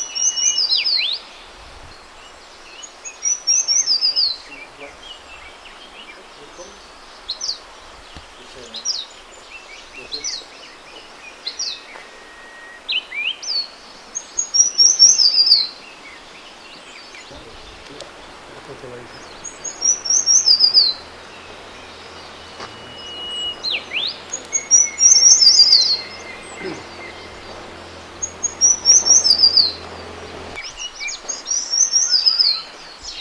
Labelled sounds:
Sulphur-breasted Warbler (Phylloscopus ricketti)
- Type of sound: song